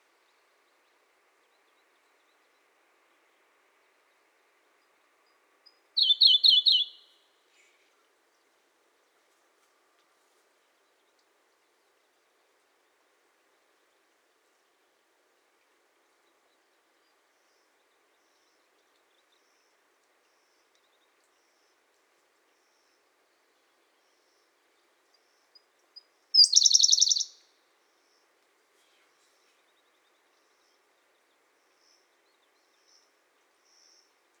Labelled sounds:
Siberian Blue Robin (Larvivora cyane)
- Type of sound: song
- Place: Irkutsky District, Irkutskaya oblast, Russian Federation
- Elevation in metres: 550
- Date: 2019-06-17 21:00